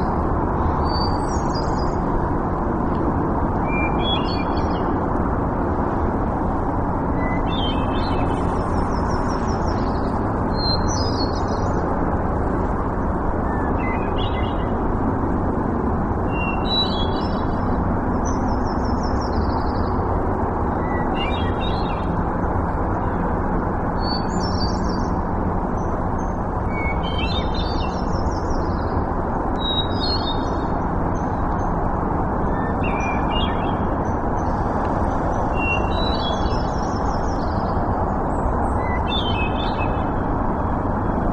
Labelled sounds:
Hermit Thrush (Catharus guttatus)
- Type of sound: song